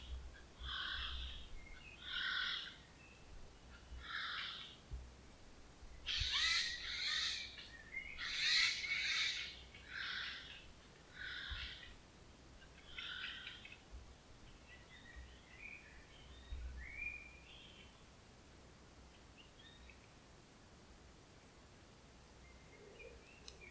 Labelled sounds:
Eurasian Jay (Garrulus glandarius)
- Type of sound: call
- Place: Roasio, Provincia di Vercelli, Piemonte, Italy
- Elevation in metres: 260
- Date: 2020-05-17 17:00